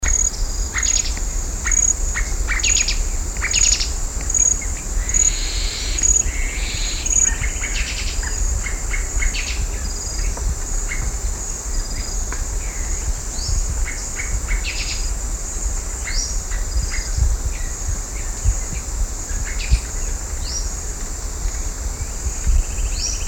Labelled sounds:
Cinereous Antshrike (Thamnomanes caesius)
- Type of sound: call
- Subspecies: glaucus
- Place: Orellana: 'Maxus' road km 37 (27 km SSE Pompeya), Ecuador
- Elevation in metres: 250
- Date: 1994-11-16